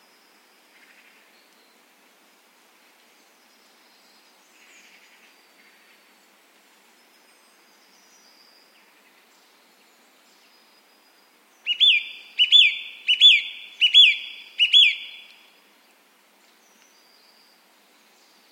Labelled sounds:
Song Thrush (Turdus philomelos)
- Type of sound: song